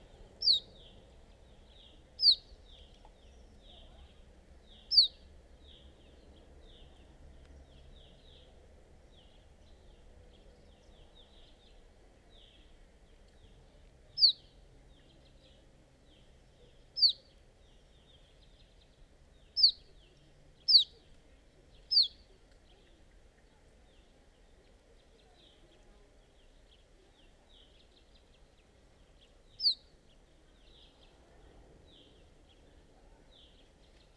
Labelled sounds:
Iberian Chiffchaff (Phylloscopus ibericus)
- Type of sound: call
- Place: Ait Ibourk, Ouarzazate Province, Drâa-Tafilalet, Morocco
- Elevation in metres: 1500
- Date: 2019-02-23 12:35